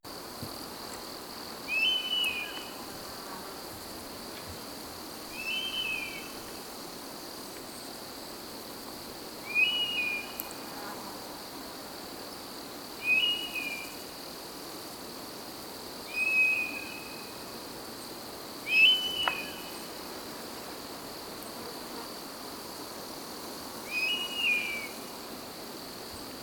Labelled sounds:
European Honey Buzzard (Pernis apivorus)
- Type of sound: call, flight call
- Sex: male
- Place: Vouillé, Vienne, Aquitaine-Limousin-Poitou-Charentes, France
- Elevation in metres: 140
- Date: 2020-07-28 13:30
- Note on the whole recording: Behavior: display flight